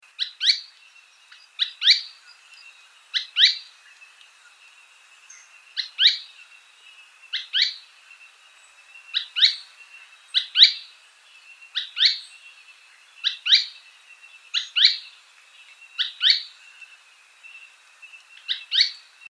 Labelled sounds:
Azara's Spinetail (Synallaxis azarae)
- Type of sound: song
- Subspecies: elegantior
- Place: La Azulita, Mérida, Venezuela
- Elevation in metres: 1500
- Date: 2009-02-05